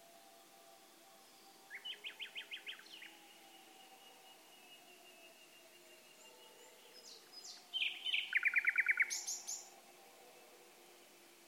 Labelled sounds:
Common Nightingale (Luscinia megarhynchos)
- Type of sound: song